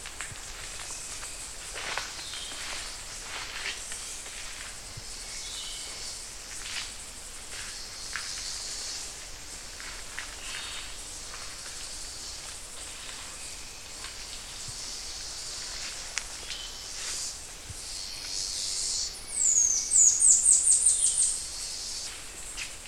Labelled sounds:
Montane Woodcreeper (Lepidocolaptes lacrymiger)
- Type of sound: song